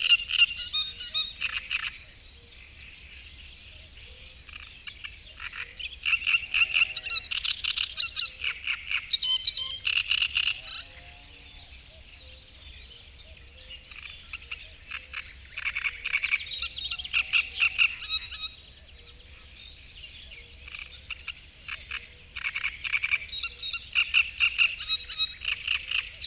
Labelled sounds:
Marsh Frog (Pelophylax ridibundus)
- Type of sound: advertisement call